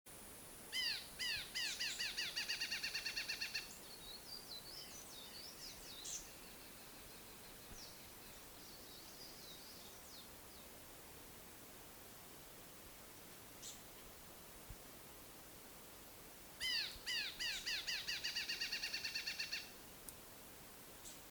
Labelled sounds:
Grey-hooded Flycatcher (Mionectes rufiventris)
- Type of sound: song
- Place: Atibaia, SP, Brazil
- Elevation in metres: 950
- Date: 2012-08-20 07:00